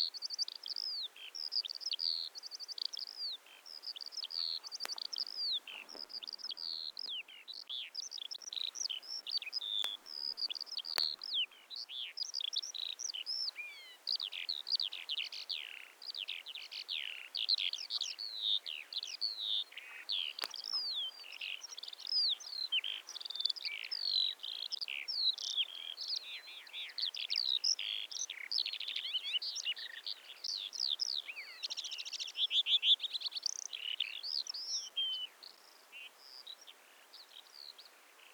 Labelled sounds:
Eurasian Skylark (Alauda arvensis)
- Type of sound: song